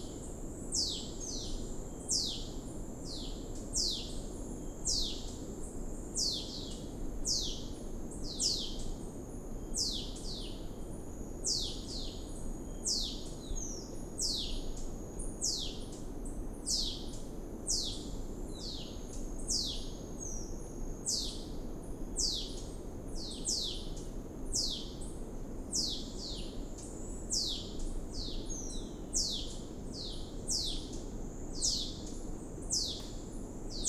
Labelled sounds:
Fulvous Shrike-Tanager (Lanio fulvus)
- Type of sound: song